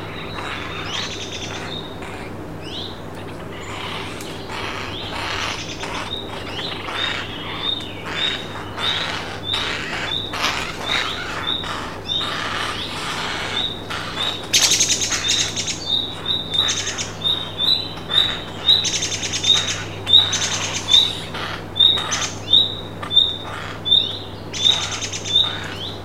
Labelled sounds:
Eurasian Jay (Garrulus glandarius)
- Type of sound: call